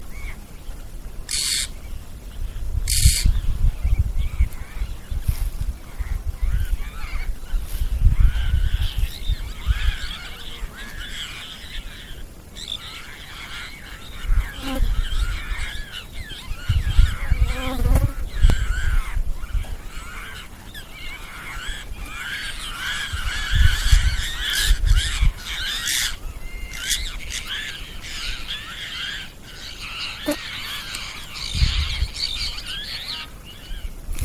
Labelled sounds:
Apostlebird (Struthidea cinerea)
- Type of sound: alarm call
- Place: Old Cork Homestead, SW Winton, Australia
- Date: 2009-06-21
- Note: large flock of c.30 in tree, then took off